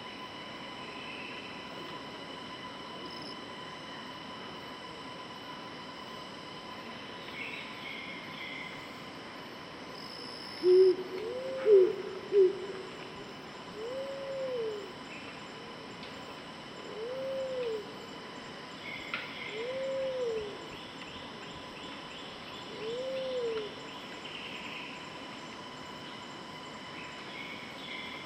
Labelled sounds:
Ivory-billed Coucal (Centropus menbeki)
- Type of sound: song